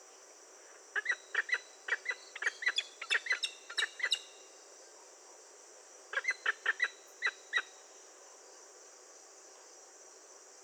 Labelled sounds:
Peregrine Falcon (Falco peregrinus)
- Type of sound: call